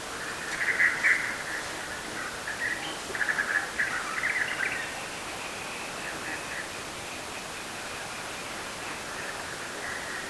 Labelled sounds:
Little Greenbul (Eurillas virens)
- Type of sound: song